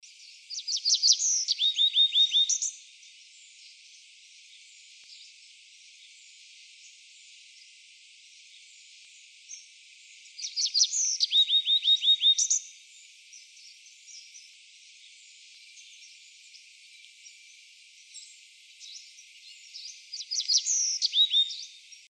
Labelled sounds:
Olive-backed Pipit (Anthus hodgsoni)
- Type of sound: song
- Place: Xining Qinghai province, China
- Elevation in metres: 2600
- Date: 2008-08-01 9:00